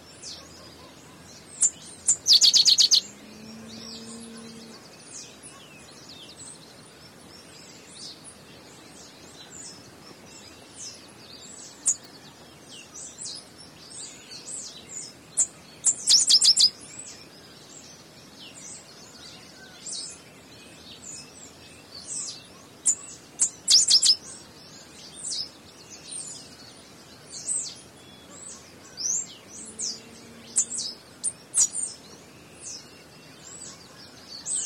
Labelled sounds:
Pale-headed Brushfinch (Atlapetes pallidiceps)
- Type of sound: subsong